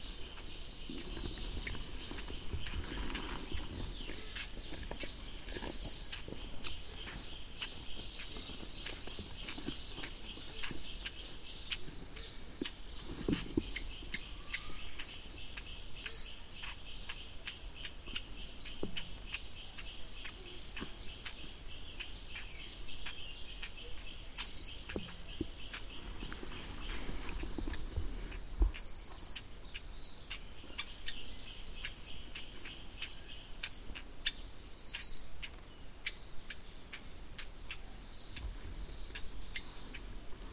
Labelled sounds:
Pink-footed Puffback (Dryoscopus angolensis)
- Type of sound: call
- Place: Kinkiizi (near Kitahulira), Wilaya ya Kanungu, Mkoa wa Magharibi, Uganda
- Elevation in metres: 1800
- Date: 2005-11-03 13:00